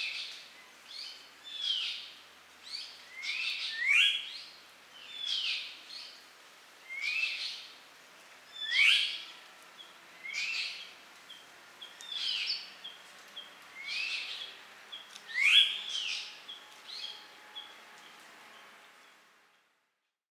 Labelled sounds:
Black-bellied Cuckooshrike (Edolisoma montanum)
- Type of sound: song